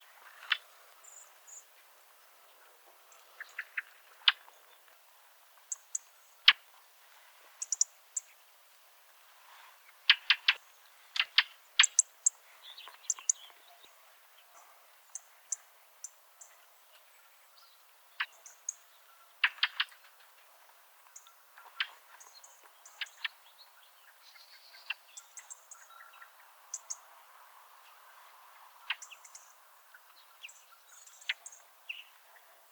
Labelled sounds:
Ring Ouzel (Turdus torquatus)
- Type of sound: call
- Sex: female, male
- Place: Arcidosso, Provincia di Grosseto, Toscana, Italy
- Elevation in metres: 1100
- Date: 2015-11-06 16:00